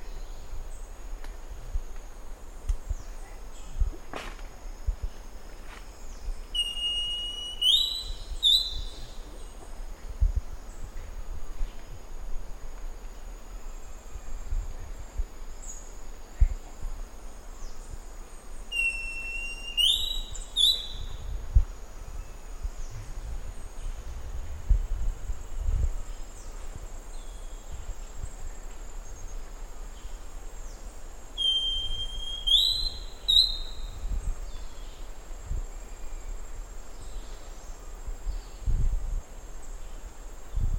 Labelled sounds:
Northern Schiffornis (Schiffornis veraepacis)
- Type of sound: song